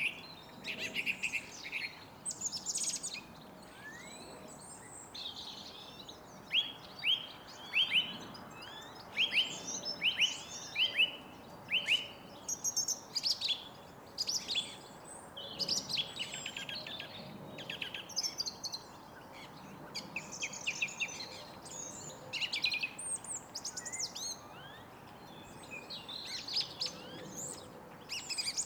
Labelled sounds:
Song Thrush (Turdus philomelos)